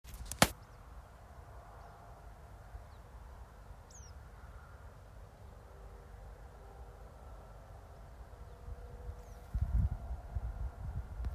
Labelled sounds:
Red-throated Pipit (Anthus cervinus)
- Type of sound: flight call
- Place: Charváty, Olomouc, Olomoucký kraj, Czech Republic
- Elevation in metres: 240
- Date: 2021-10-04 08:30